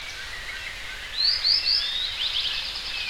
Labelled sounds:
White-lored Tyrannulet (Ornithion inerme)
- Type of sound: song
- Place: Rio Cristalino Jungle Lodge, Mato Grosso, Brazil
- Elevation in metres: 200
- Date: 2005-07-24 06:30